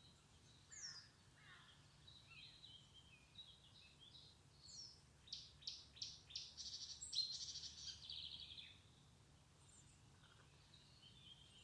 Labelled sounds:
Marsh Warbler (Acrocephalus palustris)
- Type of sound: song